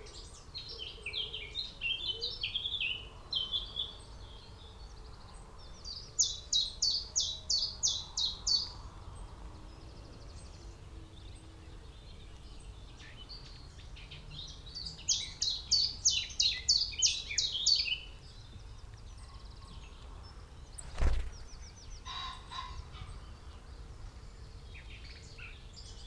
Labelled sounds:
Common Chiffchaff (Phylloscopus collybita)
- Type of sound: song